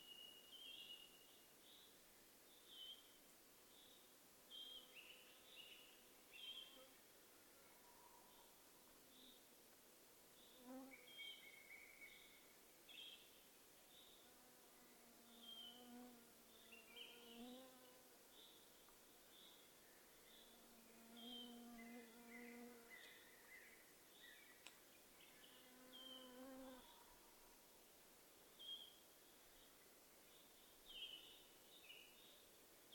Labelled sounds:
Grey-headed Woodpecker (Picus canus)
- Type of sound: drumming